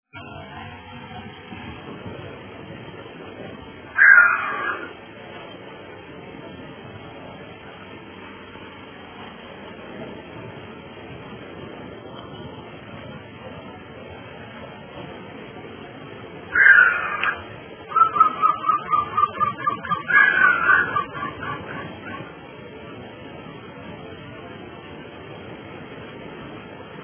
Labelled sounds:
Sri Lanka Frogmouth (Batrachostomus moniliger)
- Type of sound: call
- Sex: female, male
- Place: Sancordem VP (near Surla), North Goa, Goa, India
- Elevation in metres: 60
- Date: 2014-10-31 21:00
- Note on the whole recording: Call Exchange of male & Female